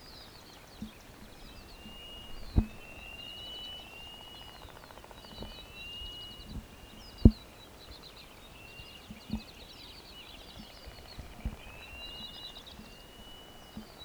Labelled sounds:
Eastern Clapper Lark (Mirafra fasciolata)
- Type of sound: call